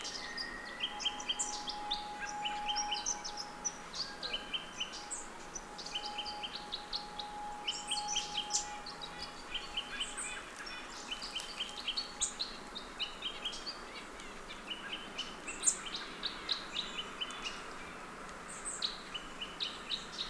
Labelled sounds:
Red Crossbill (Loxia curvirostra)